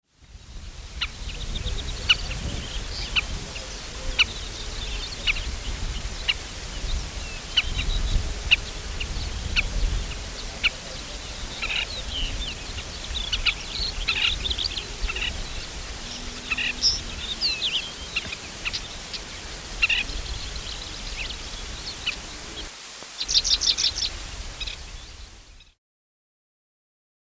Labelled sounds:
Oriental Pratincole (Glareola maldivarum)
- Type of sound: call
- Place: Wat Prohut, Cambodia
- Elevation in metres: 100